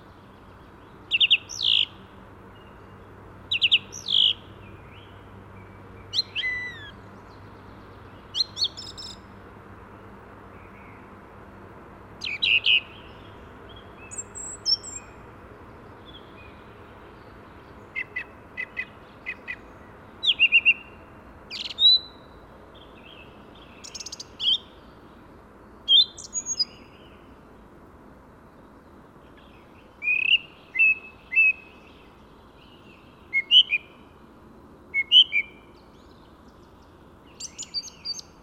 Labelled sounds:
Song Thrush (Turdus philomelos)
- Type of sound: song